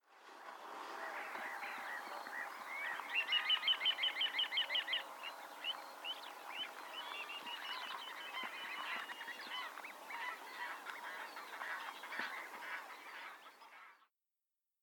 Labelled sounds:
Little Ringed Plover (Charadrius dubius)
- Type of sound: call, song
- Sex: female, male
- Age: adult
- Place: Angarnsjöängen, Vallentuna Municipality, Stockholms län, Sweden
- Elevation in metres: 10
- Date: 2021-05-01 08:30
- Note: Pair on breeding territory